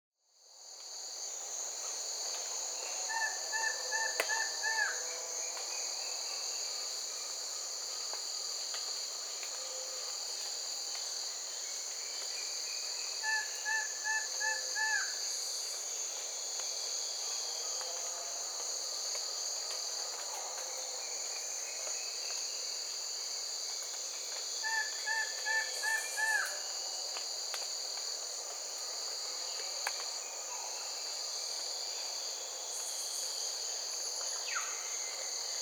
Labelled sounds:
Plain-winged Antshrike (Thamnophilus schistaceus)
- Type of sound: song
- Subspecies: capitalis
- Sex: male
- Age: adult
- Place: Puerto Misahualli (near Puerto Napo), Tena, Napo, Ecuador
- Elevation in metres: 460
- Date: 2021-12-10 07:30
- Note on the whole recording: Singing continuously from particular branch in midstory of secondary forest, along narrow trail and literally within a stone's throw of relatively recent clearing for powerline construction. Editing: 0-500 Hz was deamplified using a FFT filter and the recording was normalised to -3 dB. In addition, a 2.0 second fade in/out was added